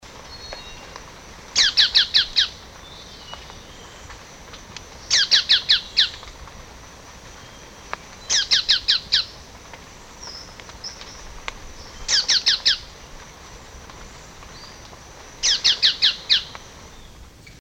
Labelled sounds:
Choco Tapaculo (Scytalopus chocoensis)
- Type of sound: call
- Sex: female
- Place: Esmeraldas: El Placer, Ecuador
- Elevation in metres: 670
- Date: 1984-07-08